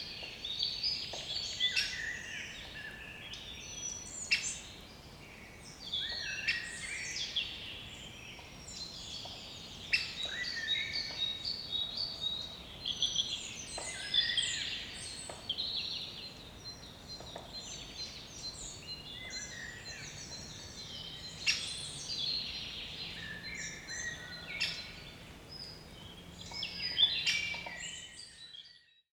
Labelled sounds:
Great Spotted Woodpecker (Dendrocopos major)
- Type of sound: call